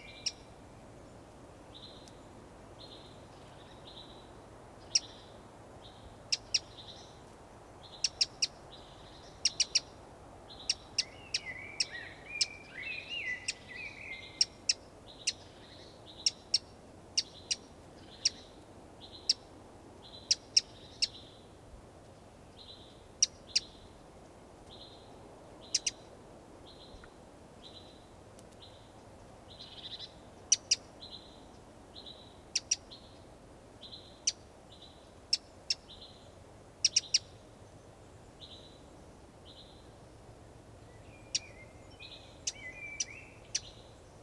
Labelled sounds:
Eurasian Wren (Troglodytes troglodytes)